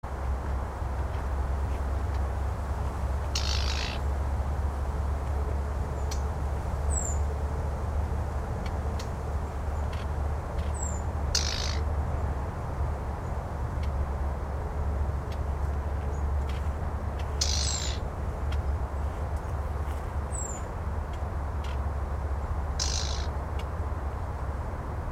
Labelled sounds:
Blyth's Reed Warbler (Acrocephalus dumetorum)
- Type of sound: alarm call
- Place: Botanicheskiy sad (near Cheboksary), Gorod Cheboksary, Chuvashia, Russian Federation
- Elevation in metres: 170
- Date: 2019-07-08 10:00